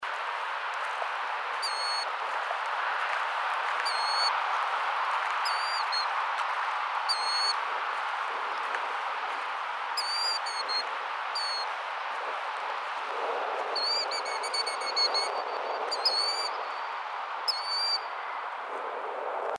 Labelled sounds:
Killdeer (Charadrius vociferus)
- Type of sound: call
- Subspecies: peruvianus
- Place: Ventanilla Beach, Lima dept., Peru
- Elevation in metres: 2
- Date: 2009-08-05 16:45
- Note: Alarm notes from three birds (same as in XC95720), as I chased them up at the parking lot pools just behind sand dunes from beach